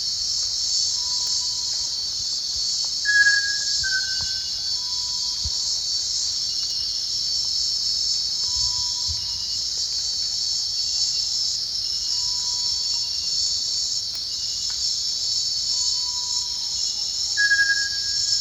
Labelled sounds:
Bartlett's Tinamou (Crypturellus bartletti)
- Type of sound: song